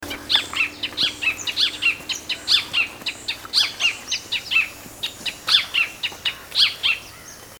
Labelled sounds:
Crested Treeswift (Hemiprocne coronata)
- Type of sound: flight call
- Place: Netravali Wildlife Sanctuary, South Goa, Goa, India
- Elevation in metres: 450
- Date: 2017-06-04 10:30
- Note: Noise reduction applied. Habitat: Evergreen forest. Behaviour: 4-5 birds observed in flight